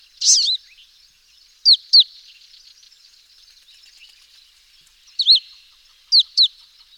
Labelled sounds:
Palestine Sunbird (Cinnyris osea)
- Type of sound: call
- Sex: male
- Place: En Hod East (near Ein Hod), Hadera, Haifa District, Israel
- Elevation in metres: 140
- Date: 2019-03-23 08:30
- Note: wildtronics mono amplyfied TAscam DR05